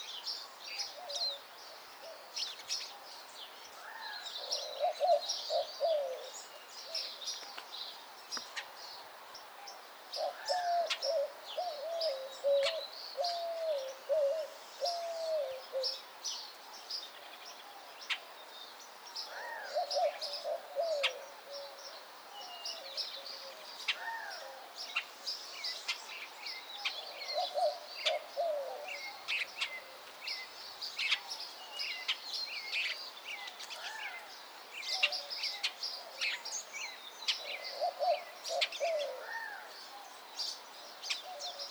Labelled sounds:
Scott's Oriole (Icterus parisorum)
- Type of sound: song